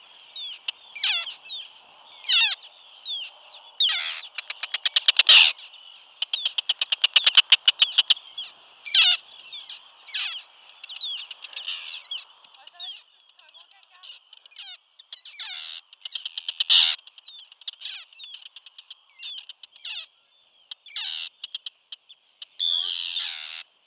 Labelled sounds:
Arctic Tern (Sterna paradisaea)
- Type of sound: alarm call
- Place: Arnarstapi, Western Region, Iceland
- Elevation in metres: 10
- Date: 2018-07-14 11:00